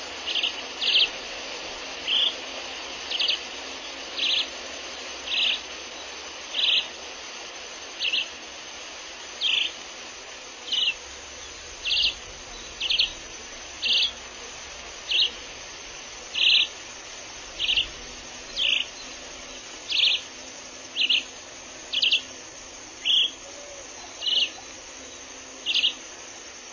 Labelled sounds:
Chivi Vireo (Vireo chivi)
- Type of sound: song
- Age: adult
- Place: Dique Luján, Tigre, Provincia de Buenos Aires, Argentina
- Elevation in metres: 0
- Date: 1983-11-27 10:00
- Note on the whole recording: Songs of two vireos. Found in willows (Salix sp.), curupí (Sapium haematospermum) and other riparian trees